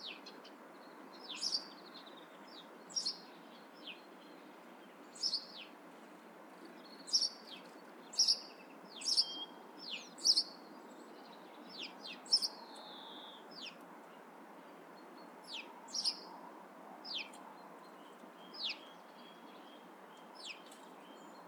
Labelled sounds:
House Sparrow (Passer domesticus)
- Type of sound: call